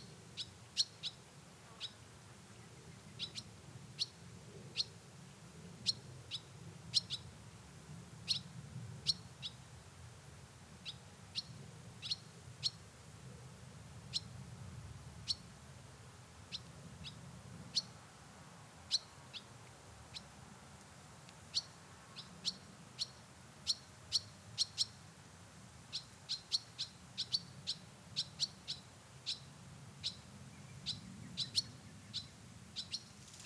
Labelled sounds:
Barn Swallow (Hirundo rustica)